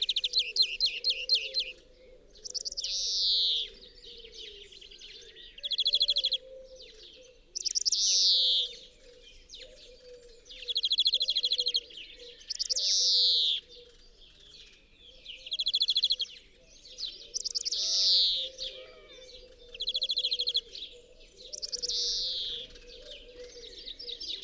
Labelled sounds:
European Greenfinch (Chloris chloris)